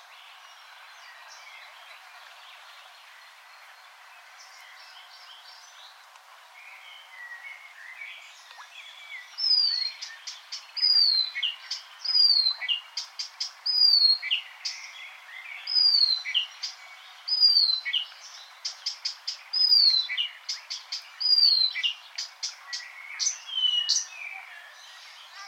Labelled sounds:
Blyth's Reed Warbler (Acrocephalus dumetorum)
- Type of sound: song